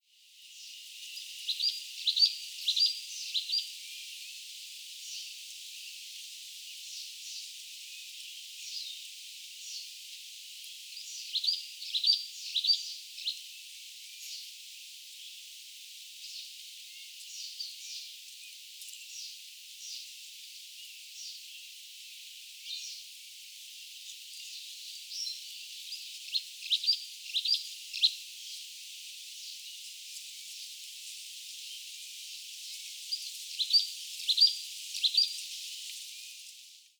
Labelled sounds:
Grey-hooded Sierra Finch (Phrygilus gayi)
- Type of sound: song
- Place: Cementerio Aculeo, Maipo, Región Metropolitana, Chile
- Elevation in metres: 380
- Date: 2016-12-16 14:00